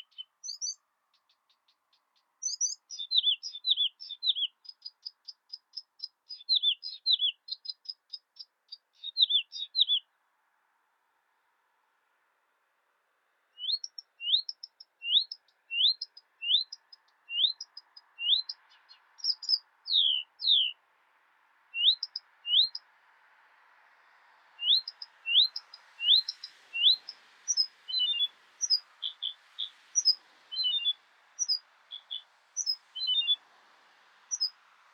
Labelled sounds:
Blyth's Reed Warbler (Acrocephalus dumetorum)
- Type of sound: song